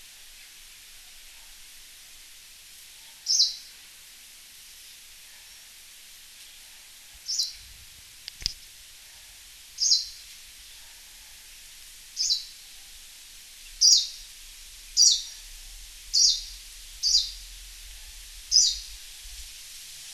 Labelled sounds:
Greenish Warbler (Phylloscopus trochiloides)
- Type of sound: call